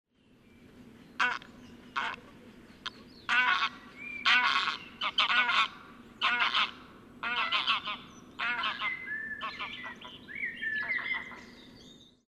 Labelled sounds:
Greylag Goose (Anser anser)
- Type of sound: flight call
- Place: Pietkowo, Podlaskie Voivodeship, Poland
- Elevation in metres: 130
- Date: 2021-04-09 19:30